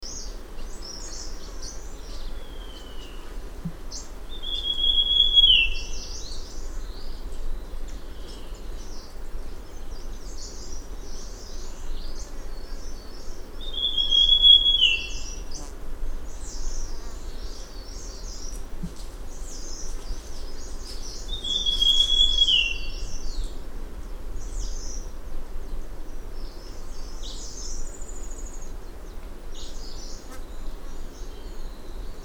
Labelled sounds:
Rufous Sibia (Heterophasia capistrata)
- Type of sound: song
- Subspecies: capistrata
- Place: Devalsari, Uttarakhand, India
- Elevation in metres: 2150
- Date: 2018-03-18 10:48
- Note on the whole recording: One bird in canopy, hardly seen, and mostly by silhouette only. Ssp presumably correct for this area